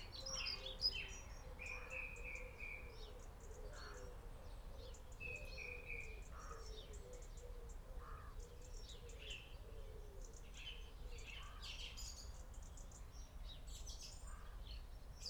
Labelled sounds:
Dunnock (Prunella modularis)